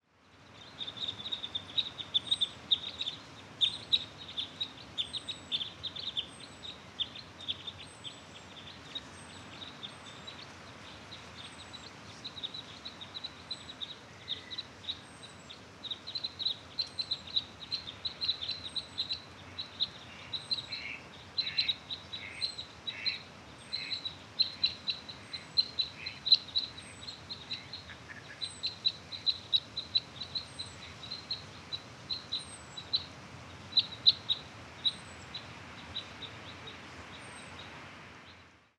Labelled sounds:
Parrot Crossbill (Loxia pytyopsittacus)
- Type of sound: flight call
- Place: Fårskäret, Nordmaling Municipality, Västerbottens län, Sweden
- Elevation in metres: 0
- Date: 2023-05-04 14:00